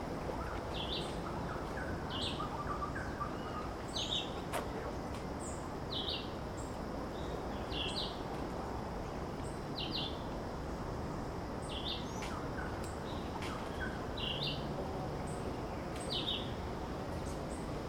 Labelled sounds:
Chivi Vireo (Vireo chivi)
- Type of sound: song
- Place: Parque Mae Bonifacia, Cuiabá, Mato Grosso, Brazil
- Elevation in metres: 190
- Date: 2016-11-08 08:45